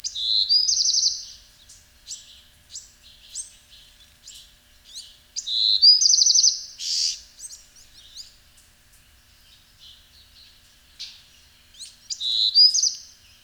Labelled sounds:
Bewick's Wren (Thryomanes bewickii)
- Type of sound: call, song
- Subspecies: mexicanus
- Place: Lomas de Bezares Miguel Hidalgo Mexico city, Mexico
- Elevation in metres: 2500
- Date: 2017-08-20 09:00